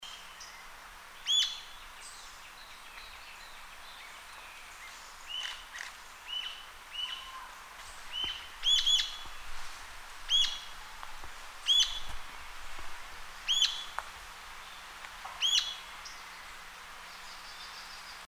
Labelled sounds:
Rufous-tailed Jacamar (Galbula ruficauda)
- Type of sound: call
- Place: Chan Chich lodge, Belize
- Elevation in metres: 140
- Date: 2019-03-06 11:49